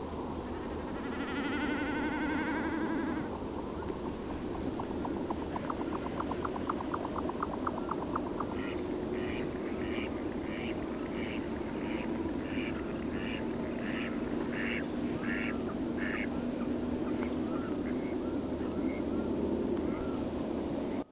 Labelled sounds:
Jack Snipe (Lymnocryptes minimus)
- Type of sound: song